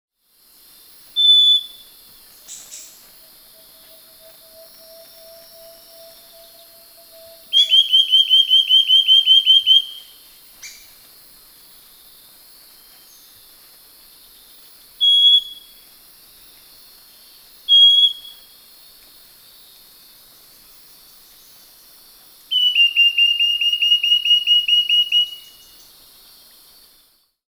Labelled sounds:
Wing-banded Wren (Microcerculus bambla)
- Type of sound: song
- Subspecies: albigularis
- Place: Wildsumaco, 5km NW Guagua Sumaco, Napo, Ecuador
- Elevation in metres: 1450
- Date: 2011-02-22 9:10